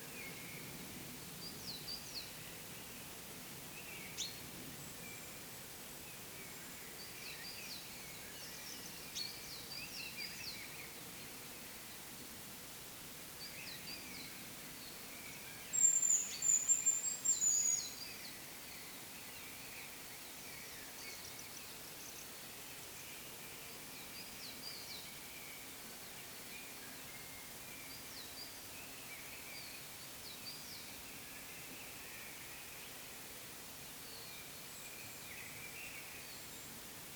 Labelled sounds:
Hazel Grouse (Tetrastes bonasia)
- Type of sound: song